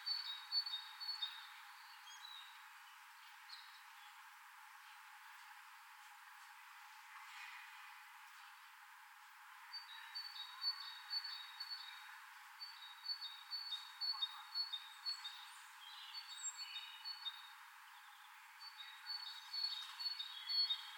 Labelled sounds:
Great Tit (Parus major)
- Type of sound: call